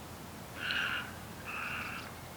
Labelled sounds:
Little Egret (Egretta garzetta)
- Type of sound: call
- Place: Santa Maria (near Tavira), Tavira, Faro, Portugal
- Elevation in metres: 0
- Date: 2019-12-04 11:36